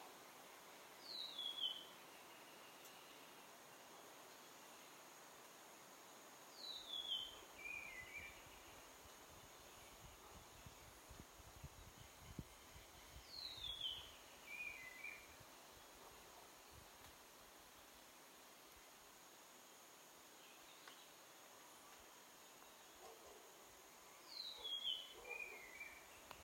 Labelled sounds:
White-breasted Wood Wren (Henicorhina leucosticta)
- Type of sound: song
- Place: Altos de Campana National Park (near Campana, Panama), Capira District, Panamá, Panama
- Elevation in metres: 800
- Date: 2021-06-20 08:00